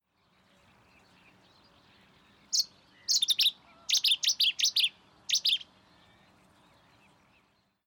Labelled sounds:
Cetti's Warbler (Cettia cetti)
- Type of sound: song
- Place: Villeneuve-lès-Maguelone, Hérault, Occitanie, France
- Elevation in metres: 0
- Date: 2020-06-16 06:30